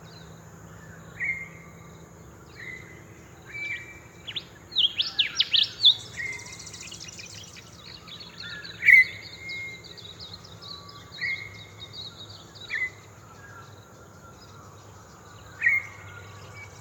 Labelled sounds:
Grey Shrikethrush (Colluricincla harmonica)
- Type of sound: call
- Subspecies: harmonica
- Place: Aspley, Brisbane City, Queensland, Australia
- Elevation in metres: 30
- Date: 2020-10-31 05:29